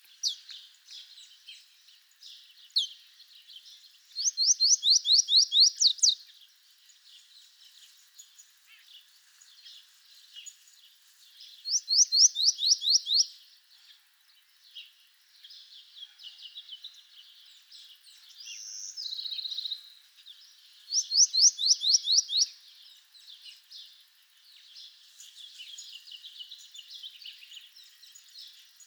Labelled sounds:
Cinnamon-rumped Seedeater (Sporophila torqueola)
- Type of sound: call, song
- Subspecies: torqueola
- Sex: female
- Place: SAn Agustin Etla, Lombriabono, Mexico
- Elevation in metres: 1700
- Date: 2023-06-04 08:50